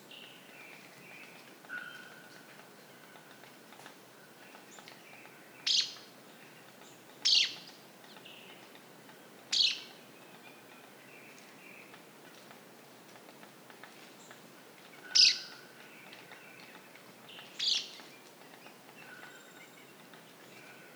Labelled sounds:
Black-capped Foliage-gleaner (Philydor atricapillus)
- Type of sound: call